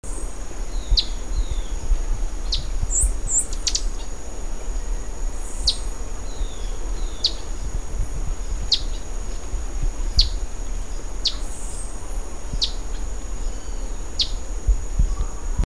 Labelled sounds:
Ruby-crowned Tanager (Tachyphonus coronatus)
- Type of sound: song
- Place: PROCOSARA, PN San Rafael, Paraguay
- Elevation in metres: 300
- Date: 2007-03-29